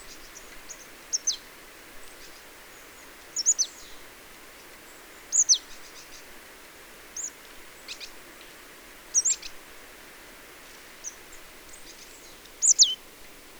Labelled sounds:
Marsh Tit (Poecile palustris)
- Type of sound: call